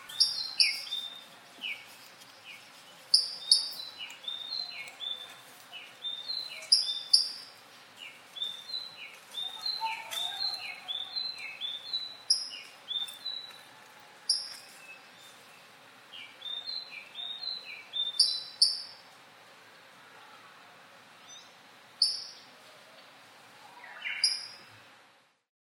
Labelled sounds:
Green Malkoha (Ceuthmochares australis)
- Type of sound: call